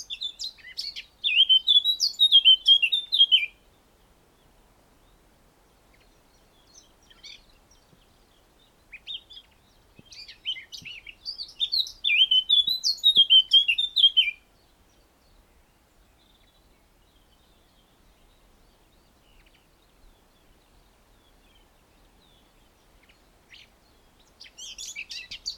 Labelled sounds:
Eurasian Blackcap (Sylvia atricapilla)
- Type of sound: song